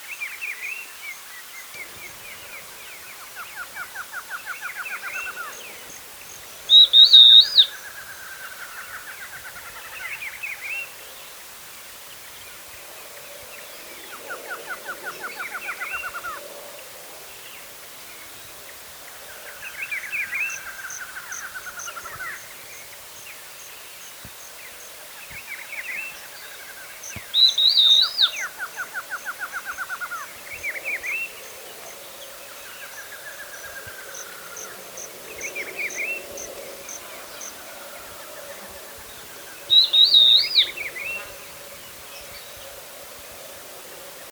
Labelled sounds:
Stripe-backed Antbird (Myrmorchilus strigilatus)
- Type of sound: song